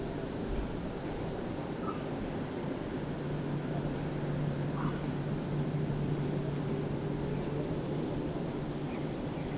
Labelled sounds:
Common Sandpiper (Actitis hypoleucos)
- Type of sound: nocturnal flight call
- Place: Moeskroen, Henegouwen, Waals Gewest, Belgium
- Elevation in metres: 30
- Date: 2020-05-10 22:01